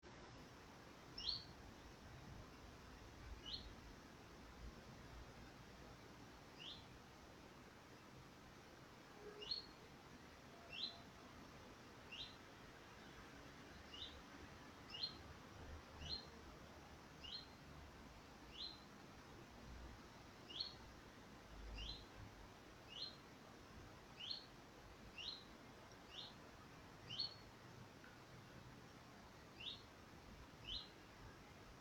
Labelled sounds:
Common Chiffchaff (Phylloscopus collybita)
- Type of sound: call
- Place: Cosenza, Cosenza, Calabria, Italy
- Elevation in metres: 200
- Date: 2020-12-21 13:30